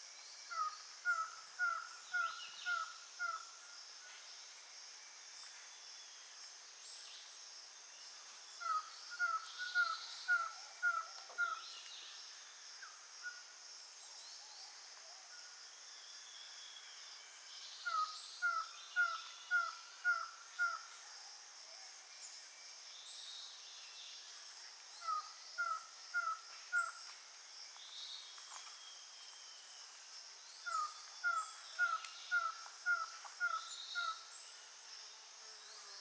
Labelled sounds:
White-shouldered Antshrike (Thamnophilus aethiops)
- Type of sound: song